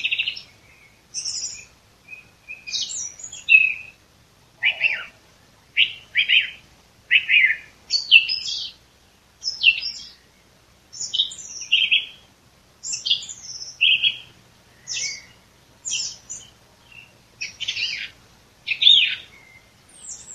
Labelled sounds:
Song Thrush (Turdus philomelos)